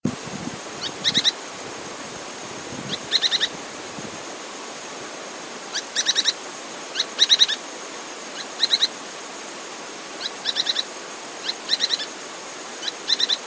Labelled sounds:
Spix's Spinetail (Synallaxis spixi)
- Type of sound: song
- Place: Nova Veneza, Santa Catarina, Santa Catarina, Brazil
- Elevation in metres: 90
- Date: 2012-08-20 14:30